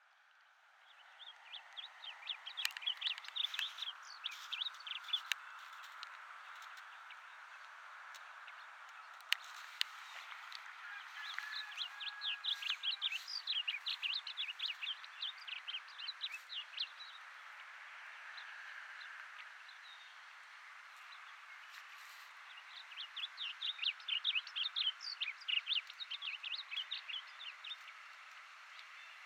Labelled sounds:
Blue Grosbeak (Passerina caerulea)
- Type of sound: song
- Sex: male
- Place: Reservoir Ridge Natural Area near LaPorte, Larimer County, Colorado, United States
- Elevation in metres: 1600
- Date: 2017-07-12 09:15